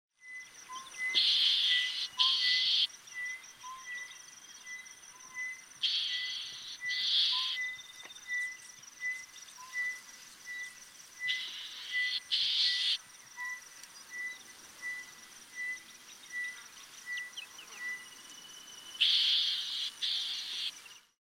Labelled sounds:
Northern Fiscal (Lanius humeralis)
- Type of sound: call
- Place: Arusha National Park, Arusha, Tanzania
- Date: 2019-11-08 12:30